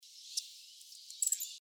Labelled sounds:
Broad-billed Hummingbird (Cynanthus latirostris)
- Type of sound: call
- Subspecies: magicus
- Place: Alamos, Sonora, Mexico
- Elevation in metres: 300
- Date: 2018-07-26 16:10